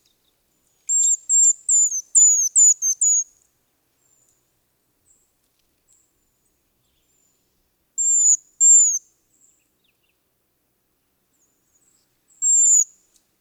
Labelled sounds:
Western Spindalis (Spindalis zena)